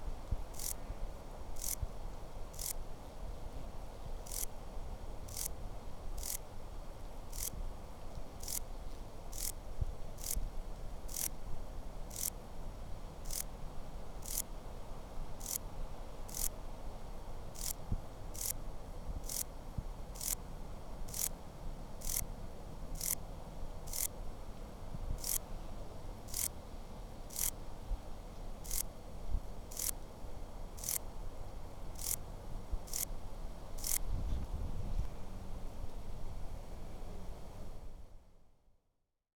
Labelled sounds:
Euchorthippus pulvinatus
- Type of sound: calling song